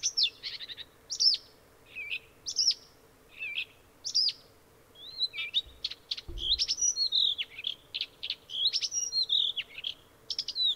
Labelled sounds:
Blyth's Reed Warbler (Acrocephalus dumetorum)